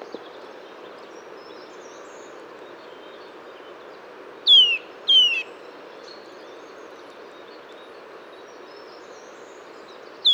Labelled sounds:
Eurasian Nuthatch (Sitta europaea)
- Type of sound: song